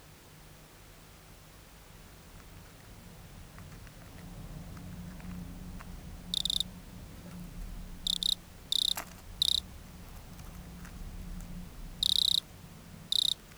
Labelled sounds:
Wood Cricket (Nemobius sylvestris)
- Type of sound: courtship song